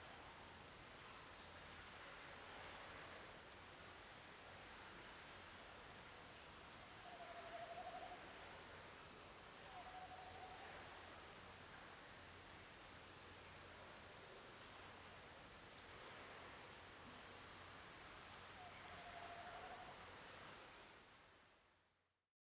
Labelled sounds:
Tawny Owl (Strix aluco)